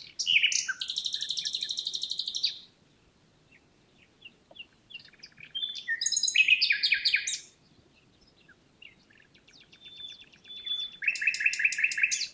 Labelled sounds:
Common Nightingale (Luscinia megarhynchos)
- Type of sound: song